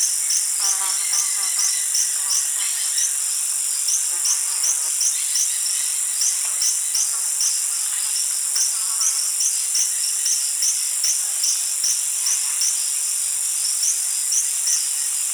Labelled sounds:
Rufous-headed Woodpecker (Celeus spectabilis)
- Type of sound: drumming